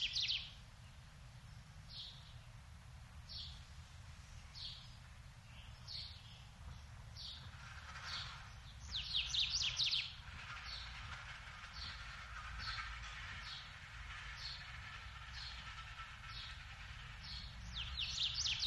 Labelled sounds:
House Bunting (Emberiza sahari)
- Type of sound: song